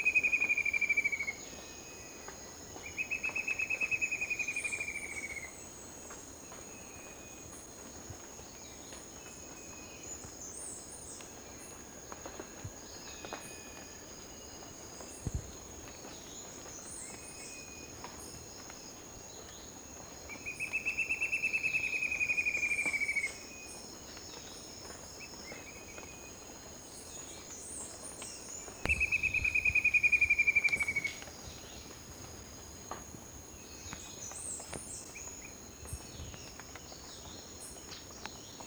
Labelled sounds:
Spot-crowned Antvireo (Dysithamnus puncticeps)